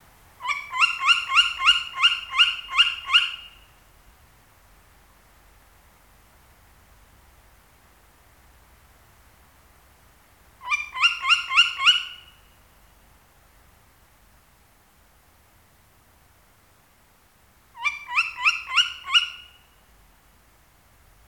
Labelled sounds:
Tawny Owl (Strix aluco)
- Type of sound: alarm call
- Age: adult
- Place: Kielder Forest, Northumberland, England, United Kingdom
- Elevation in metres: 200
- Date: 1988-06-11 23:59
- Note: alarm near nest